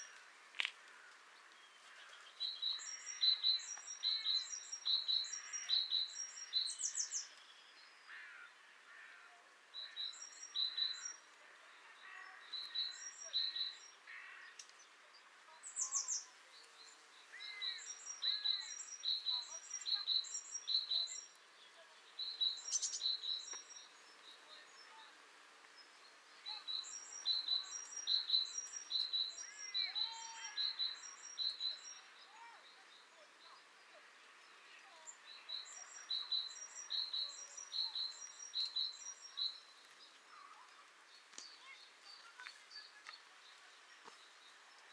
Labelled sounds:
Great Tit (Parus major)
- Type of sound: song